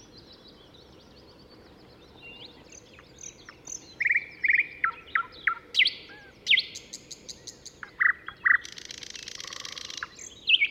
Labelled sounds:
Thrush Nightingale (Luscinia luscinia)
- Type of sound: song